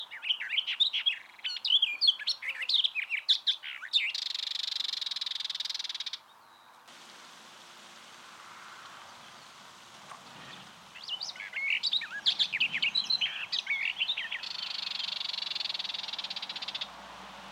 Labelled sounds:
Barred Warbler (Curruca nisoria)
- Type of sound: alarm call, song
- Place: Gemeinde Ebenfurth (near Sollenau), Wiener Neustadt-Land, Niederösterreich, Austria
- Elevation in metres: 260
- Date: 2022-05-18 15:30
- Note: Bässe gefiltert